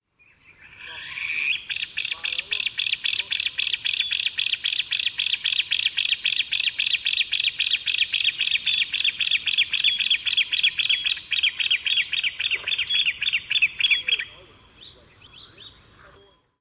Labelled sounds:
Mountain Bamboo Partridge (Bambusicola fytchii)
- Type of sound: call, song
- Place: Doi Ang Khang, North Western Thailand, Thailand
- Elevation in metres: 1400
- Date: 2011-12-16 06:00